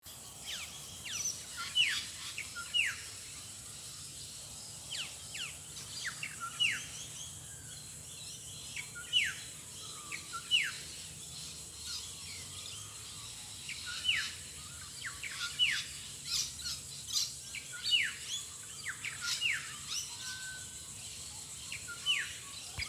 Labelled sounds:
Australasian Figbird (Sphecotheres vieilloti)
- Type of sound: song
- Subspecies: vieilloti
- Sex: male
- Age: adult
- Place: Aspley, Brisbane City, Queensland, Australia
- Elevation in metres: 30
- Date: 2019-11-16 06:01